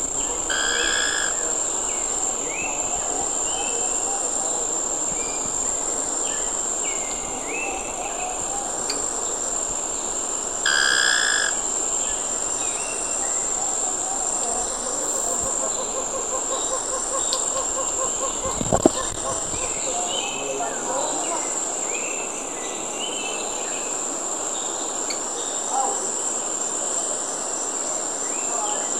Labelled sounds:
Northern Bentbill (Oncostoma cinereigulare)
- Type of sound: song